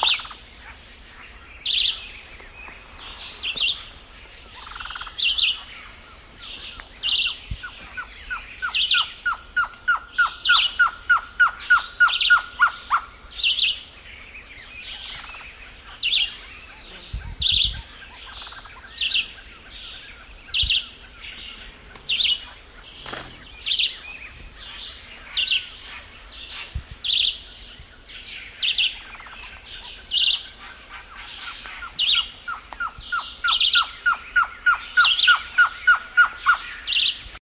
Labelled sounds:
Surucua Trogon (Trogon surrucura)
- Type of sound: song